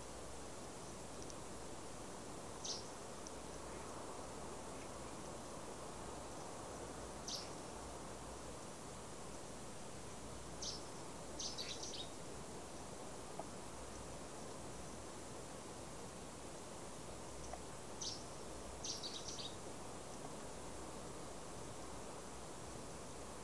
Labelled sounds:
Cetti's Warbler (Cettia cetti)
- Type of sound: song